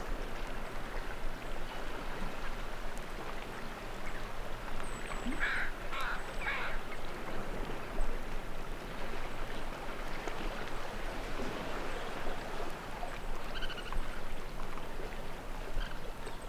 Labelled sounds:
Black Turnstone (Arenaria melanocephala)
- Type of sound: call